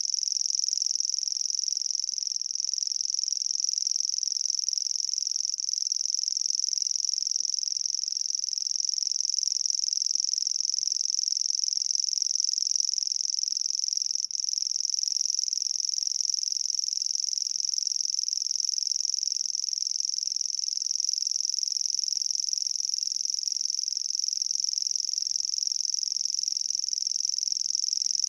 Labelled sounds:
Common Grasshopper Warbler (Locustella naevia)
- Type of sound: song